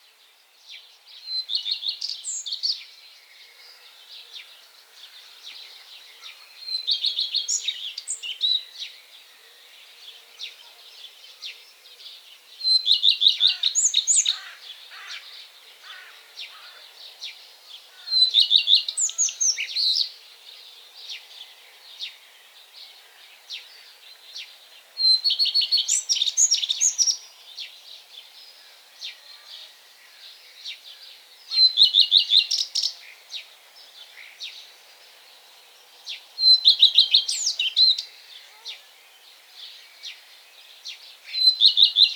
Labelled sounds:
Common Redstart (Phoenicurus phoenicurus)
- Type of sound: song
- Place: Greifswald, Mecklenburg-Vorpommern, Germany
- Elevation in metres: 0
- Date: 2021-05-30 06:20